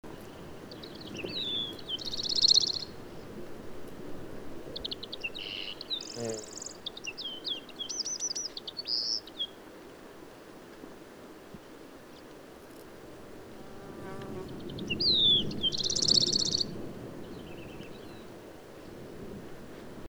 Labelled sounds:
Grass Wren (Cistothorus platensis)
- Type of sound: song
- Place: Santa Barbara, Sector San Martin, PN Yanachaga-Chemillen, Pasco, Peru
- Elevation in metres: 3450
- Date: 2010-08-18 9:56